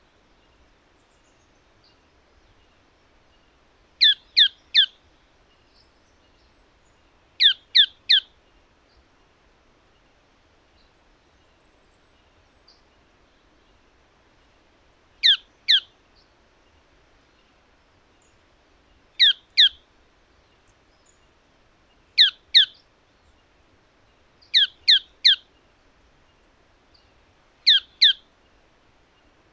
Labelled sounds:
Tschudi's Tapaculo (Scytalopus acutirostris)
- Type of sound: call